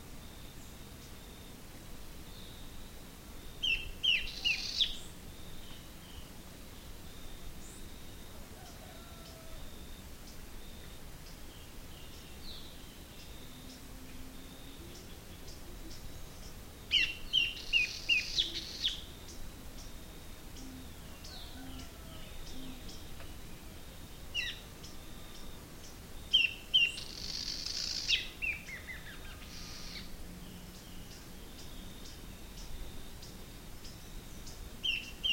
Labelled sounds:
Klages's Antbird (Drymophila klagesi)
- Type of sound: song